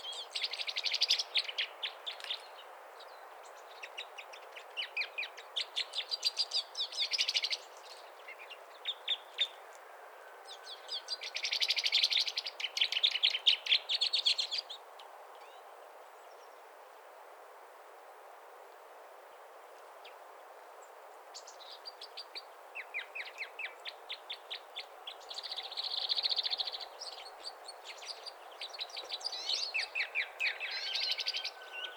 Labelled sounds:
Two-barred Crossbill (Loxia leucoptera)